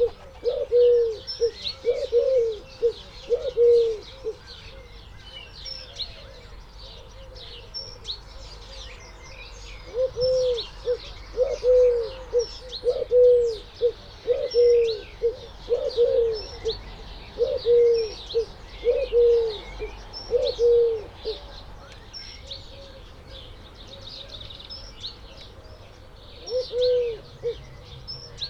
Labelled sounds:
Eurasian Collared Dove (Streptopelia decaocto)